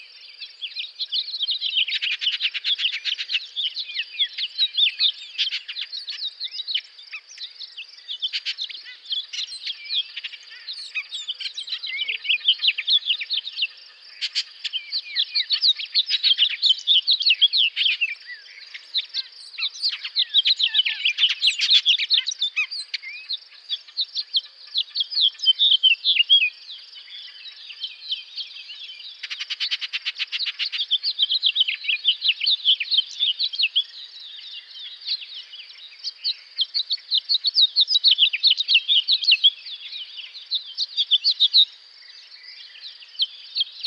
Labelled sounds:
Bullock's Oriole (Icterus bullockii)